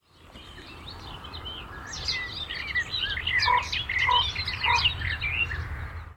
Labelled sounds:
Northern Raven (Corvus corax)
- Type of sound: call
- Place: Berlin, Berlin, Germany
- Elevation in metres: 70
- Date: 2015-04-30 00:00